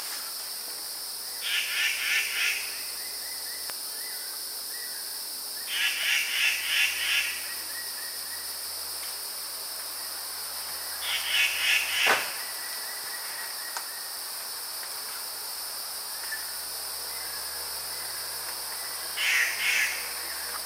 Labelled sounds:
Bornean Treepie (Dendrocitta cinerascens)
- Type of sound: call
- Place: Mount Kinabalu power station, Sabah, Borneo, Malaysia
- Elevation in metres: 1900
- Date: 2018-02-28 10:00